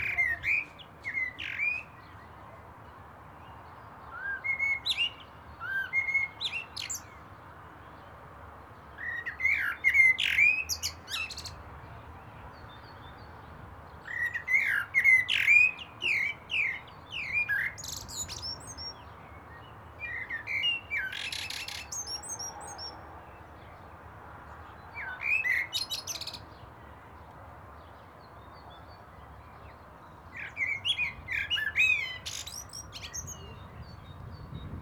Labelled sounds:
Common Blackbird (Turdus merula)